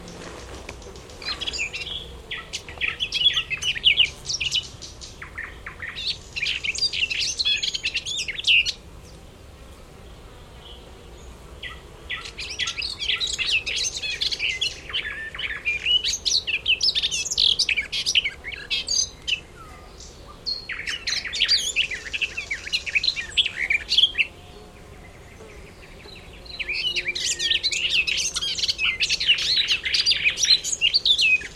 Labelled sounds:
Garden Warbler (Sylvia borin)
- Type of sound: song
- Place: Grystaviken, Enköping, Uppsala län, Sweden
- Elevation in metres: 0
- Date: 2016-05-22 10:00
- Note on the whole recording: SNR 47dB(ISO/ITU) Sylvia atricapilla or Sylvia borin? One of those tricky ones. Transitions to near Blackcap fluteing (I mean the fluteing end notes of a Blackcap song) which are most outspoken at 01:01.9 and 01:33.4. It seems to be mimicking Blackbird warning call at 02:30.6 and possibly Whitethroat at 02:09.7